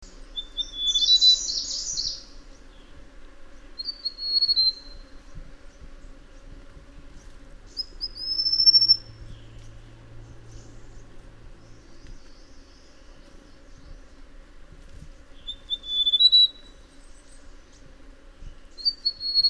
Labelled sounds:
Gulbukskredderfugl (Phyllergates cuculatus)
- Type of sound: song
- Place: Shillong, Meghalaya, India
- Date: 2006-02-22